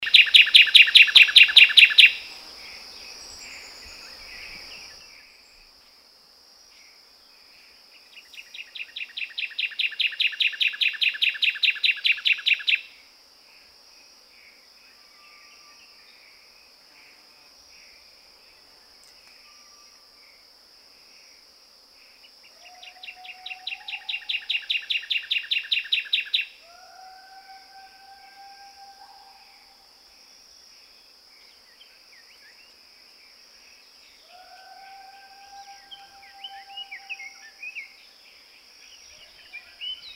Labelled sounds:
Bangwa Forest Warbler (Bradypterus bangwaensis)
- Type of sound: song
- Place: Mount Oku, Bamenda Highlands, Cameroon
- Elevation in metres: 2250
- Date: 2012-04-05
- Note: Changed to this song after playback of XC98958. Singing from dense undergrowth